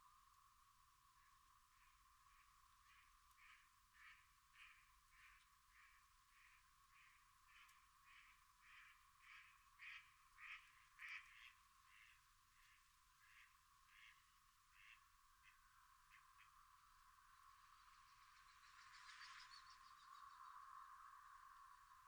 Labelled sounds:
Mallard (Anas platyrhynchos)
- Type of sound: nocturnal flight call
- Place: Neu Wulmstorf (Harburg, Niedersachsen), Germany
- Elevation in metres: 10
- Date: 2020-03-20 23:40
- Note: atleast 2 Individuals, recorded with LS-P4 + parabolic microphone